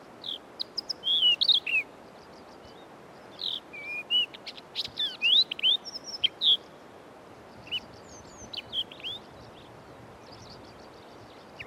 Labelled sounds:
Sabota Lark (Calendulauda sabota)
- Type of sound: song